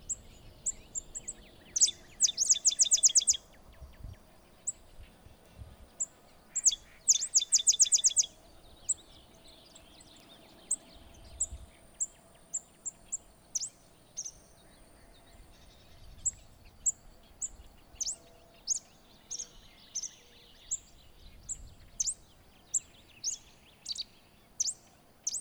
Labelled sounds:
Botteri's Sparrow (Peucaea botterii)
- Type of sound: song